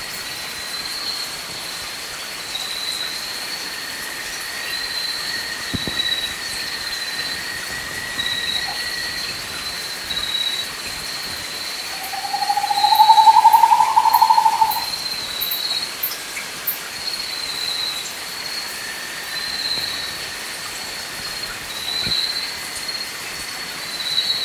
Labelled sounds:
Middle American Screech Owl (Megascops guatemalae)